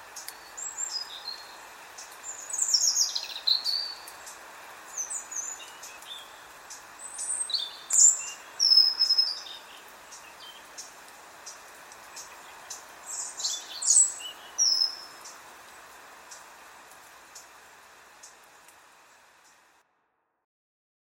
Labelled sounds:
European Robin (Erithacus rubecula)
- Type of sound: song